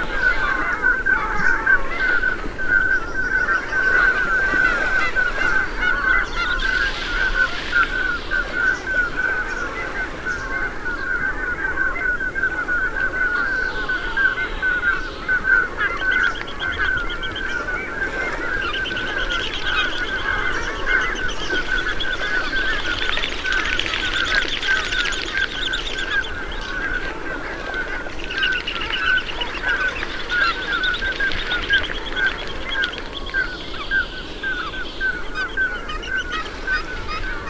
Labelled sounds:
Common Scoter (Melanitta nigra)
- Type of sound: call